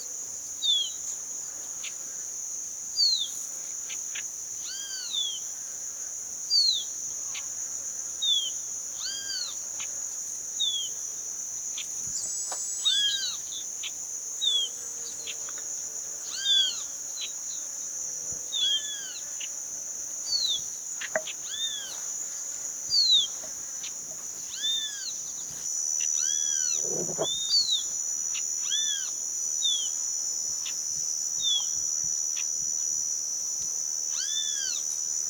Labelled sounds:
Greyish Baywing (Agelaioides badius)